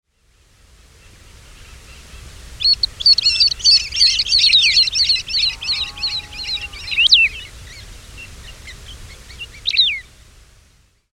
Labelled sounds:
Biscutate Swift (Streptoprocne biscutata)
- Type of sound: flight call, song
- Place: Queimados, Rio de Janeiro, Brazil
- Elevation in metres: 60
- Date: 2020-08-27 08:04
- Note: Grande bando sobrevoando área rural